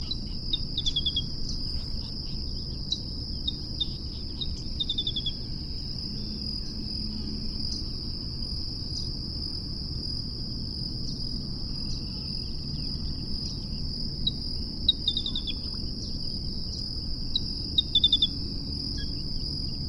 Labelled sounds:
Grey-breasted Crake (Laterallus exilis)
- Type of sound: call
- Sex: male
- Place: Minatitlan, refineria de SAnta Alejandrina, Veracruz, Mexico
- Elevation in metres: 40
- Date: 2016-02-26 08:00